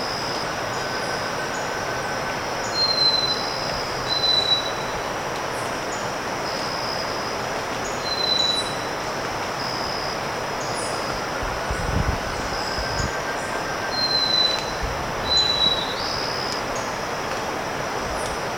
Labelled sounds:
Southern Nightingale-Wren (Microcerculus marginatus)
- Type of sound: song